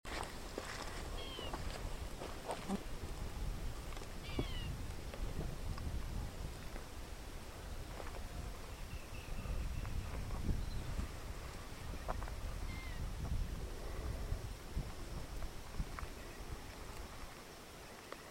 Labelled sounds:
Black-throated Finch (Poephila cincta)
- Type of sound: call
- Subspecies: atropygialis
- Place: Hurricane Station, Desailly, Queensland, Australia
- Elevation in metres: 400
- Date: 2013-06-25 16:30
- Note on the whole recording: Single bird sat on dead branch and calling sporadically, quite similar to Double-barred Finch "nyee" call but huskier, slower and less nasal